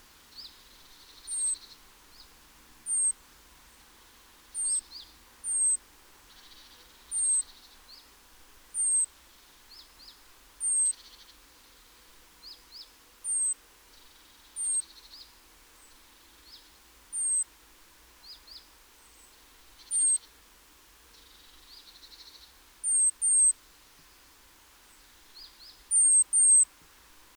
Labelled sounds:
Great Tit (Parus major)